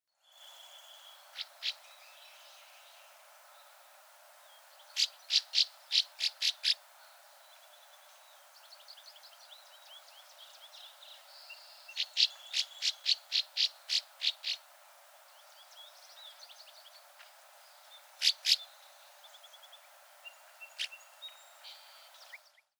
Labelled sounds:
Northern Rough-winged Swallow (Stelgidopteryx serripennis)
- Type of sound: call
- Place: Reservation Rd, Skagit Co., WA, United States
- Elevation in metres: 2
- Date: 2009-05-09 9:05